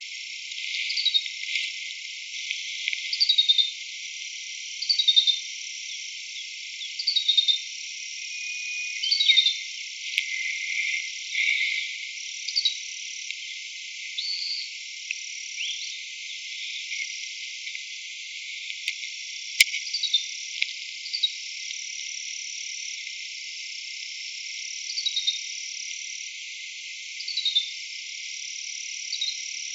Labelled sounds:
Black-headed Greenfinch (Chloris ambigua)
- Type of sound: call, flight call, song
- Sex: male
- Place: Sapa, Vietnam
- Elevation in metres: 1600
- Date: 2009-04-06 06:30